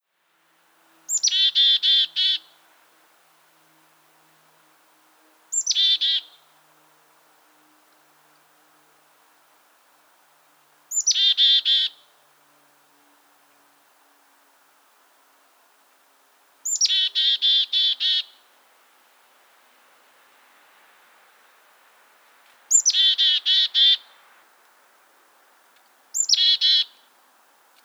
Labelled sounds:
Black-capped Chickadee (Poecile atricapillus)
- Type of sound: call
- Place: Lafayette, Boulder, Colorado, United States
- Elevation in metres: 1600
- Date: 2017-01-25 07:59
- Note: This is the same individual as in XC352827